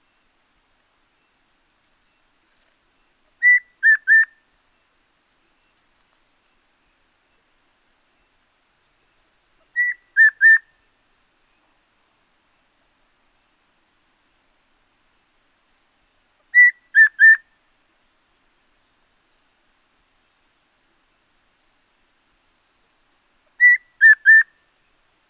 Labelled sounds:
Bay Antpitta (Grallaria capitalis)
- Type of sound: song